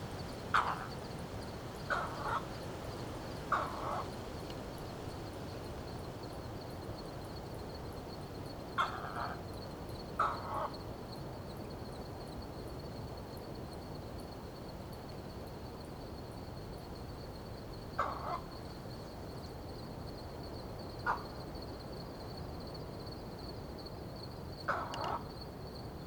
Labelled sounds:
Australian White Ibis (Threskiornis molucca)
- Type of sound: call